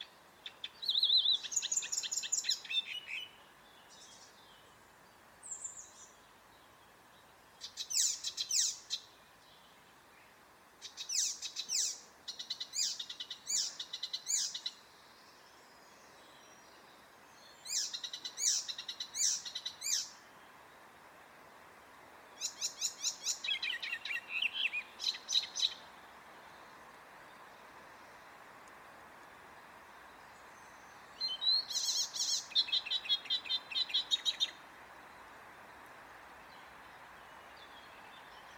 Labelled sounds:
Icterine Warbler (Hippolais icterina)
- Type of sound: song